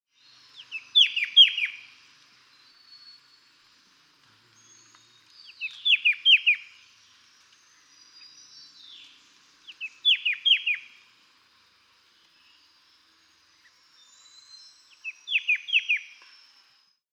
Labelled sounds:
Blyth's Shrike-babbler (Pteruthius aeralatus)
- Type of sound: song
- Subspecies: cameranoi
- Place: Bishop trail. Fraser's Hill (Bukit Fraser), Pahang, Malaysia
- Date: 2014-05-26 08:00